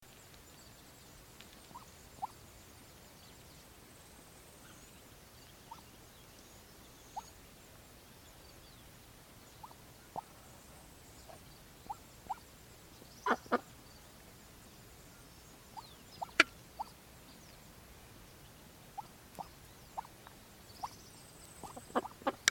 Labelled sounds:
Muscovy Duck (Cairina moschata)
- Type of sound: song
- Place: Guatapé, Antioquia, Colombia
- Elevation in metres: 1900
- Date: 2014-01-06 6:51